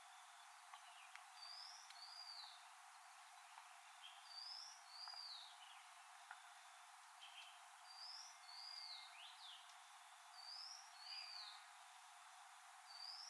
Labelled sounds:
Brown-flanked Bush Warbler (Horornis fortipes)
- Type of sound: song